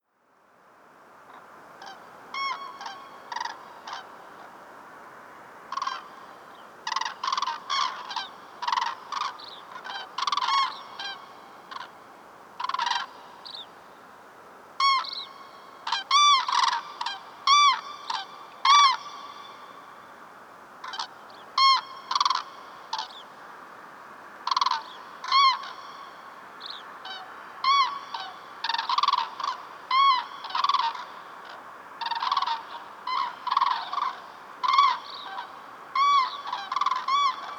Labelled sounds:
Common Crane (Grus grus)
- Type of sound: nocturnal flight call
- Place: Tarnos, Landes, Nouvelle-Aquitaine, France
- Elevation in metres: 40
- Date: 2021-12-13 22:17